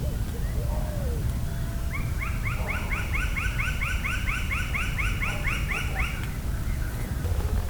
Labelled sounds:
Lineated Woodpecker (Dryocopus lineatus)
- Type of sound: song
- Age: adult
- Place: Sede campestre da ADUFG, Hidrolândia, Goiás, Brazil
- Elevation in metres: 750
- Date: 2023-06-24 6:50
- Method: in the hand